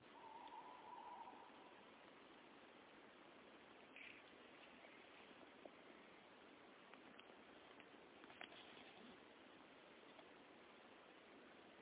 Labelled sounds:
Tawny Owl (Strix aluco)
- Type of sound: call
- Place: Gmina Stara Kamienica, jeleniogórski, Województwo dolnośląskie, Poland
- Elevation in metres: 750
- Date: 2016-09-24 20:00
- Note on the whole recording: First time I heard the Strix aluco here. Area is mountain forest, elevation up to 1000 m, other species nesting include Haliaeetus albicilla, Buteo buteo and Corvus corax. Some minutes after listening to deer rut roaring - it was getting dark - I heard the Tawny owl. Calls begin in the second half of the recording